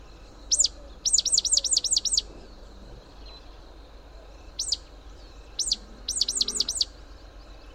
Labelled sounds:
Bridled Sparrow (Peucaea mystacalis)
- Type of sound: song
- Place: Oaxaca, Teotitlan del Valle, Mexico
- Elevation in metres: 1700
- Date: 2015-06-28 07:30